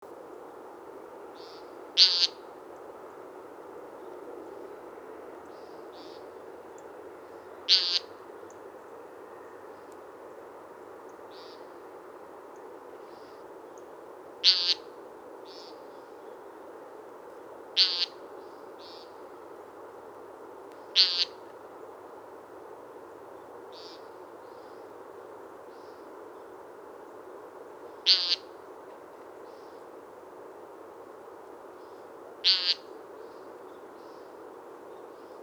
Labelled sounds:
American Woodcock (Scolopax minor)
- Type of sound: peenting
- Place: Bender Park, Milwaukee, WI, United States
- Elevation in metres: 207
- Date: 2010-03-16 19:10